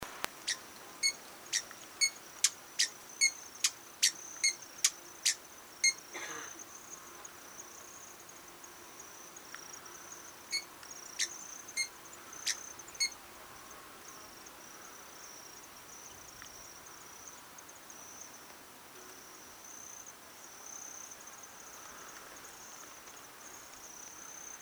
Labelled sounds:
Hooded Visorbearer (Augastes lumachella)
- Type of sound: song
- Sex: male
- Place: Morro do Pai Inácio, Chapada Diamantina, Bahia, Brazil
- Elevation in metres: 1100
- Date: 2002-07-16 16:27
- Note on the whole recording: campo rupestre - several takes of same bird